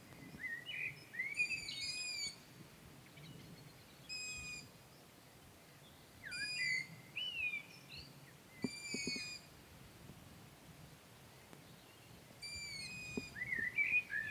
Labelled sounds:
Long-eared Owl (Asio otus)
- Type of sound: begging call